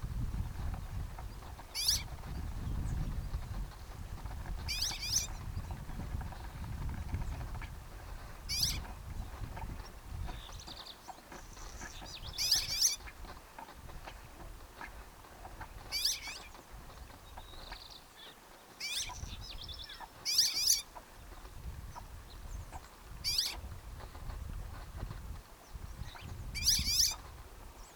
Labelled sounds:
Rock Sparrow (Petronia petronia)